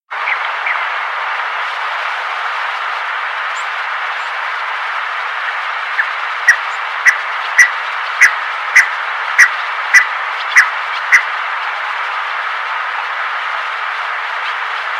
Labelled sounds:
Scaled Quail (Callipepla squamata)
- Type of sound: call
- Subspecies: hargravei
- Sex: male
- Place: Hidden Cove Petroglyph Park, Holbrook, Navajo County, Arizona, United States
- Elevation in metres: 1500
- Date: 2015-09-26 11:30
- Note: Amplification, low and high pass filters used in Audacity. Selective deletions to remove hard clacking sounds/background noise. Covey of about 20 quail. Same individuals as XC282868 and XC282870